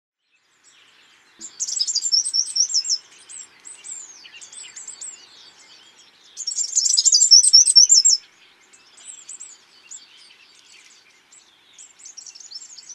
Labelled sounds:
Southern Double-collared Sunbird (Cinnyris chalybeus)
- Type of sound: song
- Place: Kirstenbosch Botanical Garden, Cape Town, Western Cape, South Africa
- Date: 2017-10-02 09:30